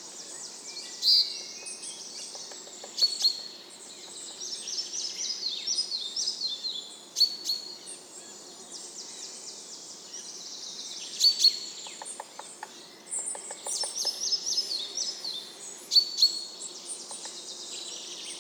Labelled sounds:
Common Chaffinch (Fringilla coelebs)